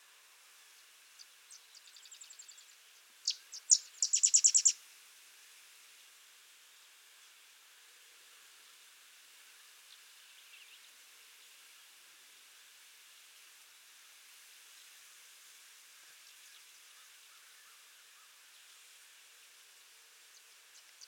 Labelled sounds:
Sedge Wren (Cistothorus stellaris)
- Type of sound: song